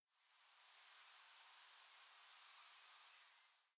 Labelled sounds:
Song Thrush (Turdus philomelos)
- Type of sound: nocturnal flight call
- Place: Middelfart, Denmark
- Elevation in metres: 10
- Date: 2020-04-11 04:05